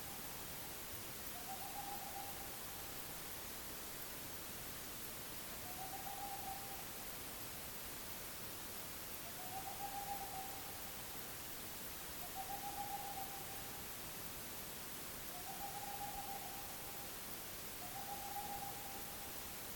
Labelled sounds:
Boreal Owl (Aegolius funereus)